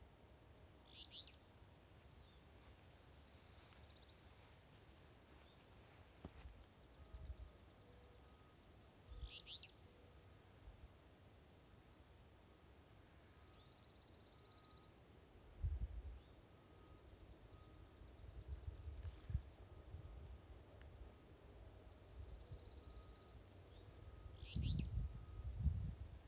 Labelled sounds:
Alder Flycatcher (Empidonax alnorum)
- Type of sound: song
- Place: Francis Carter Preserve, Charlestown, Washington County, Rhode Island, United States
- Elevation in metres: 20
- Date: 2014-06-07 08:46
- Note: Incredibly rare spring migrant this far south in Rhode Island. Only spring record for Washington County that I know of. Found by Carlos and Dylan Pedro